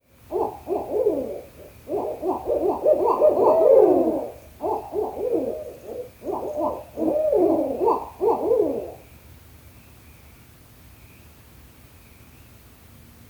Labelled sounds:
Barred Owl (Strix varia)
- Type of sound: call, duet
- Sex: female, male
- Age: adult
- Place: Camano, Island County, Washington, United States
- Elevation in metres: 300
- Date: 2023-05-14 00:30
- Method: in the hand
- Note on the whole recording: "Wah..wahooo" excellent duet, Crescendo calls with Male and Female. . Cell phone recording. Used Audio High Pass filter and Normalization in Audacity. for cleanup, no edits, no truncation, Cadence is actual